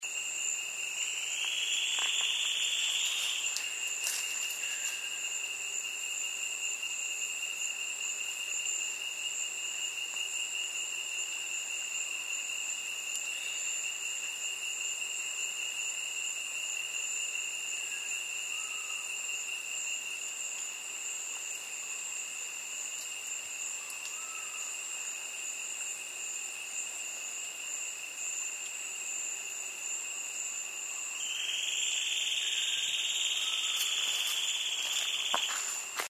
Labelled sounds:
Guianan Streaked Antwren (Myrmotherula surinamensis)
- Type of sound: song
- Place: Brownsweg, Brokopondo, Suriname
- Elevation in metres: 500
- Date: 2017-11-13 15:12